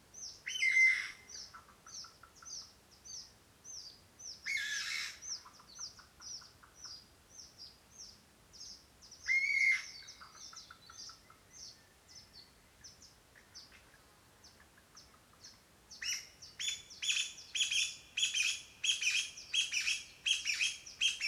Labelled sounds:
Chinese Bamboo Partridge (Bambusicola thoracicus)